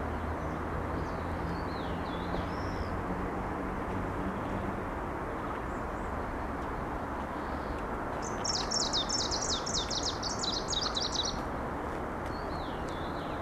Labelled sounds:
Greenish Warbler (Phylloscopus trochiloides)
- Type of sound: song